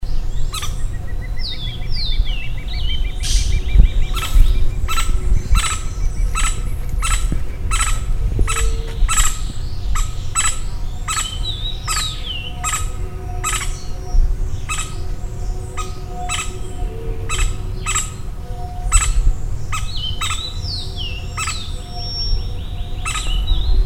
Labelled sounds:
Crimson-crested Woodpecker (Campephilus melanoleucos)
- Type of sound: song
- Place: Parque Nacional Natural Macuira, Colombia
- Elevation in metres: 500
- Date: 2005-07-05 08:00